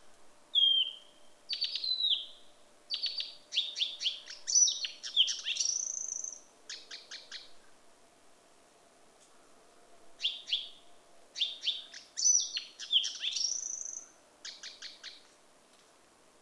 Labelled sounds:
Blyth's Reed Warbler (Acrocephalus dumetorum)